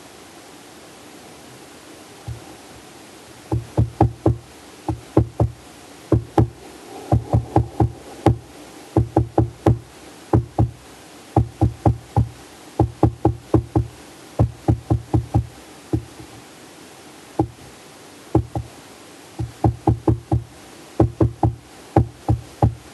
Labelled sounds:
Black Woodpecker (Dryocopus martius)
- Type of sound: drumming